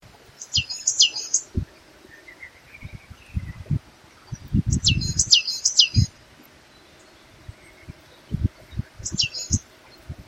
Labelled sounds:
Great Tit (Parus major)
- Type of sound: song
- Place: Oud-Heverlee, Flemish Brabant, Flanders, Belgium
- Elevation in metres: 20
- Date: 2014-05-25 09:51
- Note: calling from dense woods